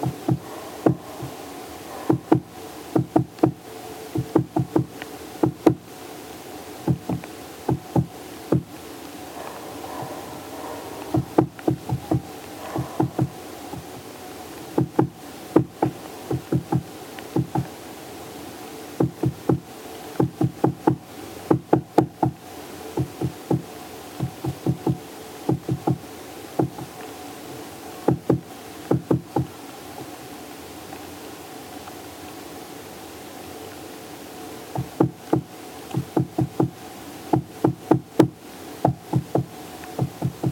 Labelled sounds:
Black Woodpecker (Dryocopus martius)
- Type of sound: drumming